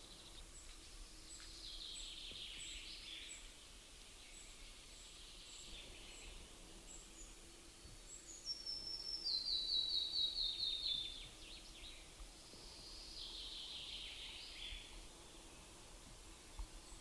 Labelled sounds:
Red-breasted Flycatcher (Ficedula parva)
- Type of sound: song